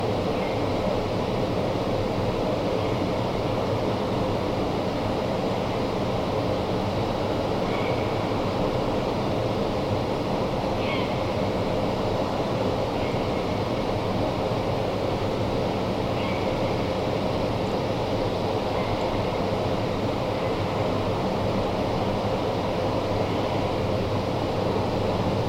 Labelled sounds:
Grey Heron (Ardea cinerea)
- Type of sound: nocturnal flight call
- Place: Grabels, Hérault, Occitanie, France
- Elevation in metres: 100
- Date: 2021-09-23 04:00
- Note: Maybe a Heron ?